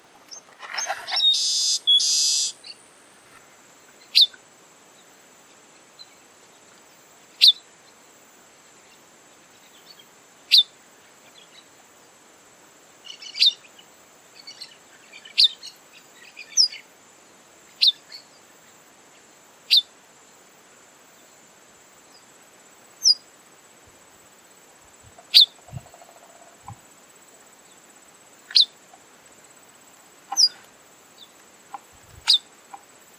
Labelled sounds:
Red-breasted Blackbird (Leistes militaris)
- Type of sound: song
- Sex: male
- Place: Porto Franco, Maranhão Ecopousada Brasil, Brazil
- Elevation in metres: 280
- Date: 2019-07-14 17:20